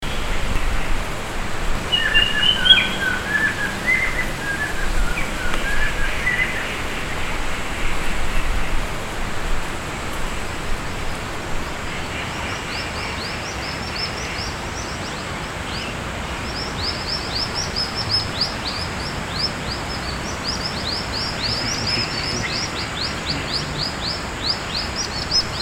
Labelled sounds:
Lesser Necklaced Laughingthrush (Garrulax monileger)
- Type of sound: song
- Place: hillslope nr Kaziranga NP, India
- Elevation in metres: 200
- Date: 2012-04-16 14:50
- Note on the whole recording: [Note that I cut 60 seconds out of the middle of this track] Same bird as on XC100888